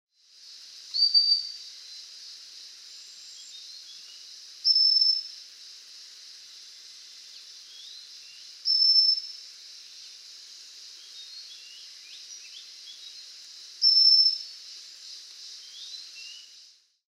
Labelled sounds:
Pygmy Cupwing (Pnoepyga pusilla)